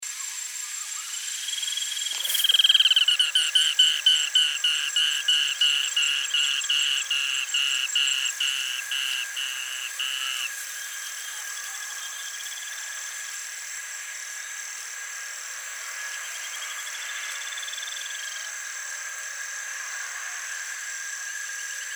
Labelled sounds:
Ocellated Crake (Micropygia schomburgkii)
- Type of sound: call
- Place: Moyobamba, Moyobamba Province, San Martin, Peru
- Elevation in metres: 850
- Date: 2014-10-04 17:00
- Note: Response to playback from an unseen bird in dry grass with some shrubs. A locality shown to us by local guide Carlos Altamirano